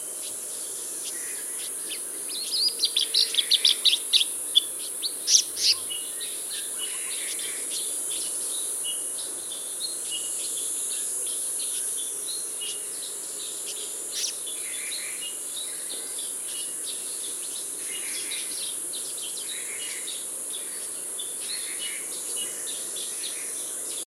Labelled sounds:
Black-naped Monarch (Hypothymis azurea)
- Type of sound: call